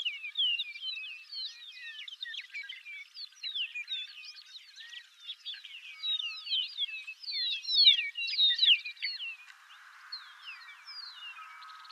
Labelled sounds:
Western Meadowlark (Sturnella neglecta)